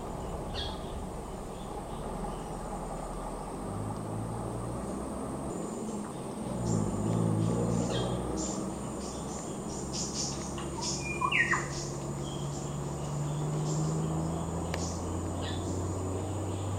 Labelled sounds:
Rufous Shrikethrush (Colluricincla rufogaster)
- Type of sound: call
- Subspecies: griseata
- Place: Cassowary House, Kuranda, Queensland, Australia
- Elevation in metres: 360
- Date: 2016-03-26 14:00
- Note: Some chip notes and one call burst, several birds were interacting here but i got to them late